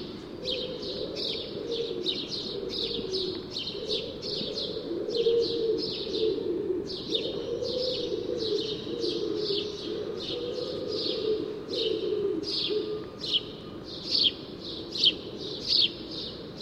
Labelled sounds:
House Sparrow (Passer domesticus)
- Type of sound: call